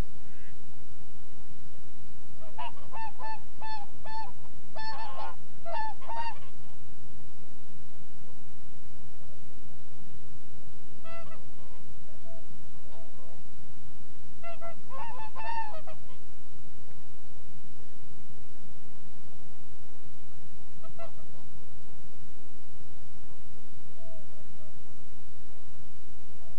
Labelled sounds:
Whooper Swan (Cygnus cygnus)
- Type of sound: nocturnal flight call